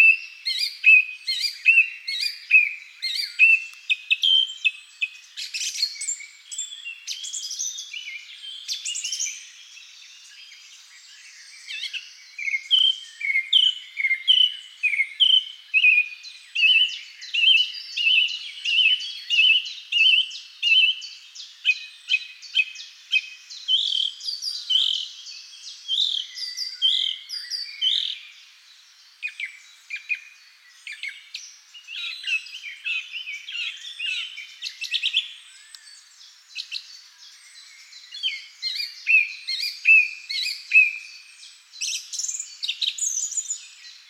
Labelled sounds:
Song Thrush (Turdus philomelos)
- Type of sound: song